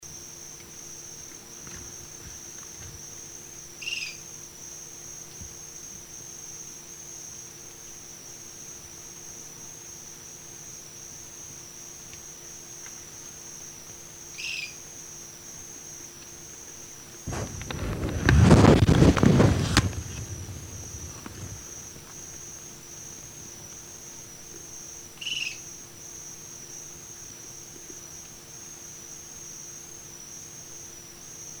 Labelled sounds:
Cinnamon-breasted Tody-Tyrant (Hemitriccus cinnamomeipectus)
- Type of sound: song
- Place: Zamora-Chinchipe: Filo de Chumbiriatza, tepui 4.5 km SW Las Orchideas, above "Cabañas Yankuam", Nangaritza Valley, Ecuador
- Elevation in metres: 1700
- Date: 2010-08-07 13:40